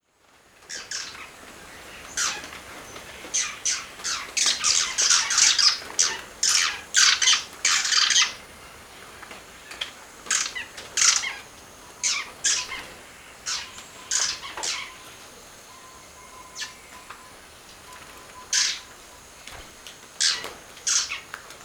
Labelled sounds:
Plume-toed Swiftlet (Collocalia affinis)
- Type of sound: call
- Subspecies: cyanoptila
- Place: Telecom loop. Fraser's Hill (Bukit Fraser), Pahang, Malaysia
- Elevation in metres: 1300
- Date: 2017-01-20 10:16
- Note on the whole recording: roosting colony in a shack by side of the road